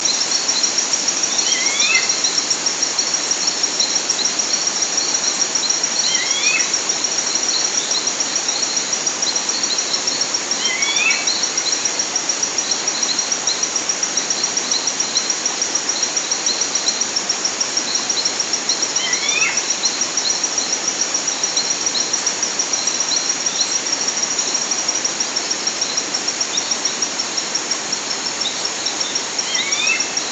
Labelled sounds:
Spectacled Thrush (Turdus nudigenis)
- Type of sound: call
- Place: Santa María, Boyacá, Colombia
- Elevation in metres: 800
- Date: 2016-05-13 18:00